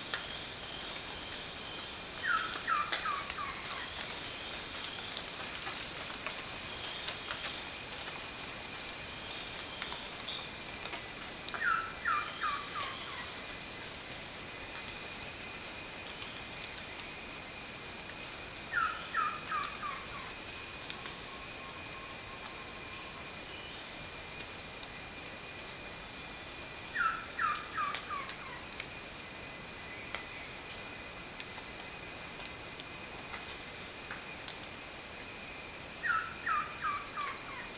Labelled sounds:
Cinnamon-rumped Trogon (Harpactes orrhophaeus)
- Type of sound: song